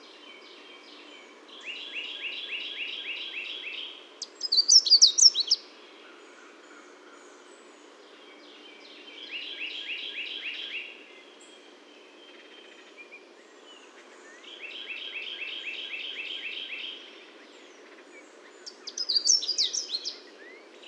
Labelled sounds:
Canada Warbler (Cardellina canadensis)